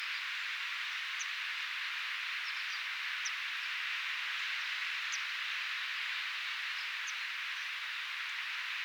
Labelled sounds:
Grey Wagtail (Motacilla cinerea)
- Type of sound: call
- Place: Baikal Ringing Station, Tankhoy, Irkutsk, Russian Federation
- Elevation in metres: 440
- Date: 2018-05-18 05:58